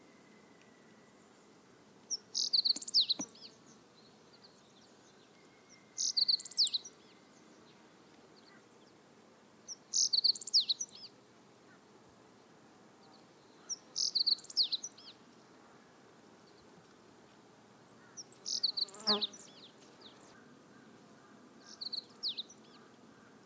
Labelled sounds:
Meadow Bunting (Emberiza cioides)
- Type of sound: song